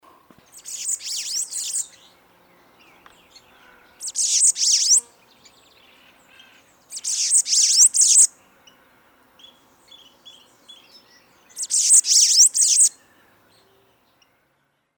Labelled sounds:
Bananaquit (Coereba flaveola)
- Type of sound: song
- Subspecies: chloropyga
- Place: Tiradentes, MG, Brazil
- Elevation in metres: 900
- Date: 2003-09-13 08:15